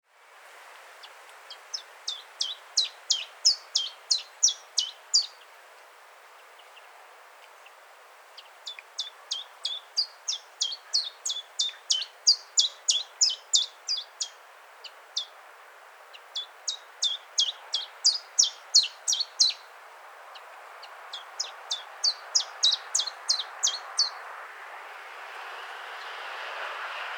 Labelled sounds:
Common Chiffchaff (Phylloscopus collybita)
- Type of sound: subsong
- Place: Gmina Grudusk (near Stryjewo Małe), Ciechanów County, mazowieckie, Poland
- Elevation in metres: 140
- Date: 2016-10-01 15:00